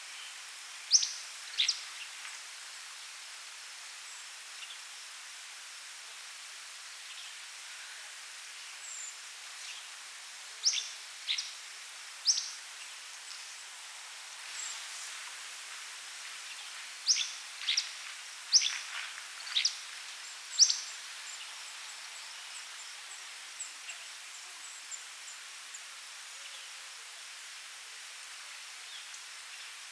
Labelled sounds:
Hammond's Flycatcher (Empidonax hammondii)
- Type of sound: song
- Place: Gregory Canyon, Boulder Co., Colorado, United States
- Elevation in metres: 1700
- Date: 2016-05-28 07:38